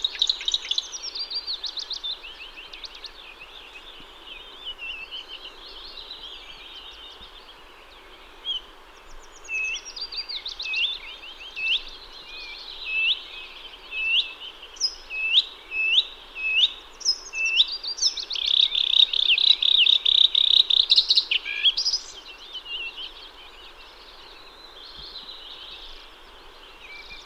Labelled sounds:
Bluethroat (Luscinia svecica)
- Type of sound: song